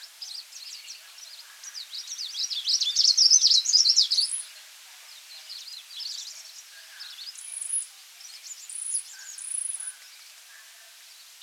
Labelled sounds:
Two-barred Warbler (Phylloscopus plumbeitarsus)
- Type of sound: call, song
- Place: 大宁水库及其东部永定河废弃河道, Beijing, China
- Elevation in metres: 60
- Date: 2023-05-20 07:23
- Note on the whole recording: series of calls and songs from a flock of half a dozen in one tree. aside from typical calls and songs, the high-pitched squeks at the beggining of the recording was made by two individuals chasing each other